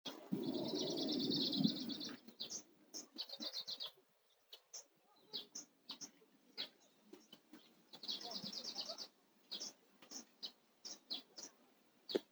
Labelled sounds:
Arctic Warbler (Phylloscopus borealis)
- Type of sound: song
- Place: Shanghai, Shanghai, China
- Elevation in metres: 0
- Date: 2021-05-22 11:16